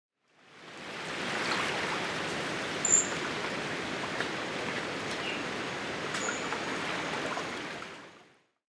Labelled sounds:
Little Kingfisher (Ceyx pusillus)
- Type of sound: call
- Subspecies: pusillus
- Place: near Marandan Weser, Batanta, Indonesia
- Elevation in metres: 30
- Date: 2019-08-24 17:00